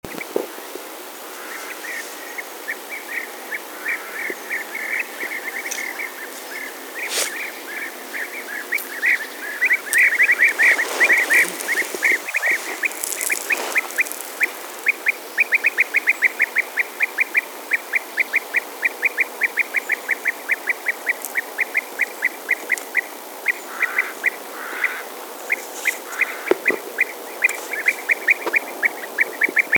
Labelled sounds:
European Bee-eater (Merops apiaster)
- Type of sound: flight call
- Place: Longepierre, Saône-et-Loire, Bourgogne Franche-Comté, France
- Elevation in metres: 180
- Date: 2016-08-24 08:30